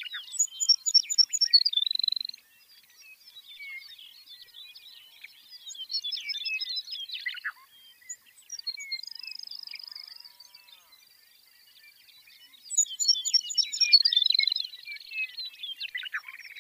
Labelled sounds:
Baird's Sparrow (Centronyx bairdii)
- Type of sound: song